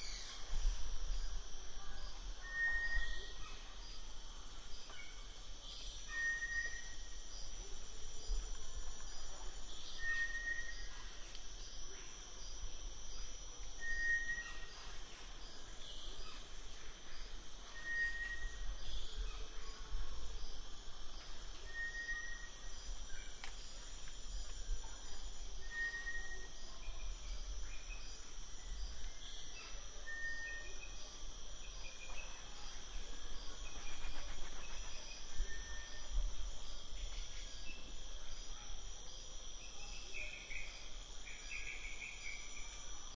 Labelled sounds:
Bartlett's Tinamou (Crypturellus bartletti)
- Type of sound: song